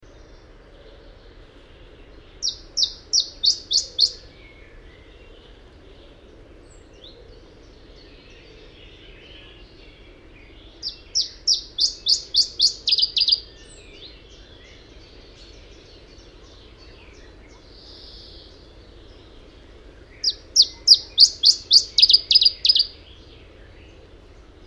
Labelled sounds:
Iberian Chiffchaff (Phylloscopus ibericus)
- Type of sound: song
- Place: Busör, Halland County, Sweden
- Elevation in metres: 10
- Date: 2007-05-18 14:00